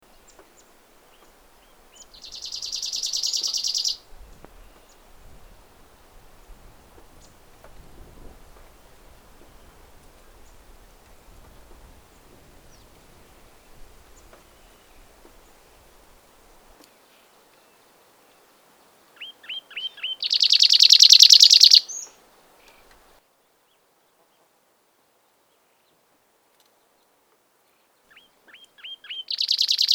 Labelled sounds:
Cinnamon Bracken Warbler (Bradypterus cinnamomeus)
- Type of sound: song
- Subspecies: nyassae
- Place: Malawi, Nyika NP, grassland nr Chowo Forest, Rumphi, Northern Region
- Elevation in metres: 2200
- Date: 2015-12-01 09:04